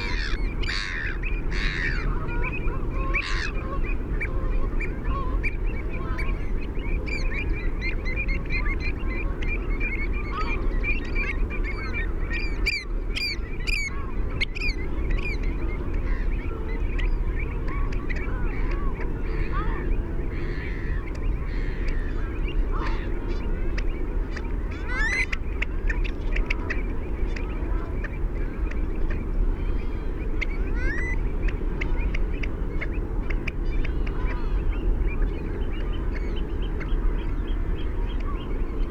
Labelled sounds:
Pied Avocet (Recurvirostra avosetta)
- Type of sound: call